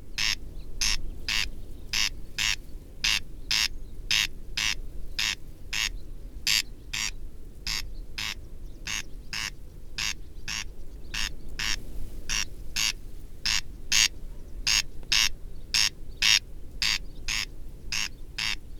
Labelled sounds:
Corn Crake (Crex crex)
- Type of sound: song